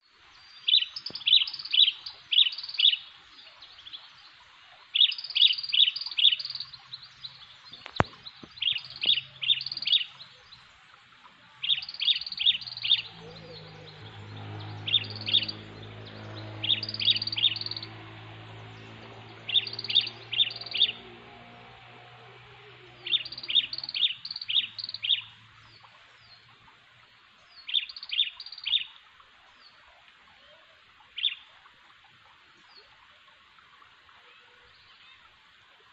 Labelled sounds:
Bar-throated Apalis (Apalis thoracica)
- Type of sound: call, song
- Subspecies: griseiceps
- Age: adult
- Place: Nalemoru River, NE kilimanjaro, Tanzania
- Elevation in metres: 1900
- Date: 2021-07-10 14:47
- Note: two birds vocalising naturaly after playback,two different call types from one bird on top of a bush and another in tangle vines